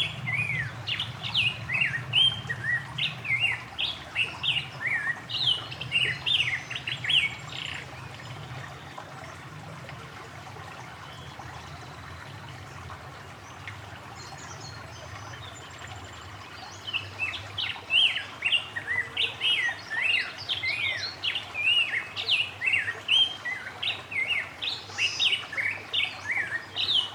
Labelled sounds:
Black-headed Grosbeak (Pheucticus melanocephalus)
- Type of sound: song